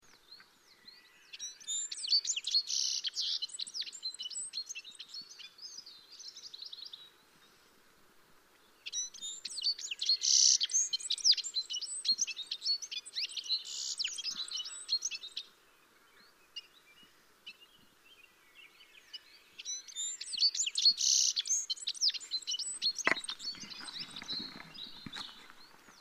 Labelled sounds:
Citril Finch (Carduelis citrinella)
- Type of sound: song
- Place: Rasos de Peguera, Bergueda, Catalunya, Spain
- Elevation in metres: 1900
- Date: 2015-05-25 10:38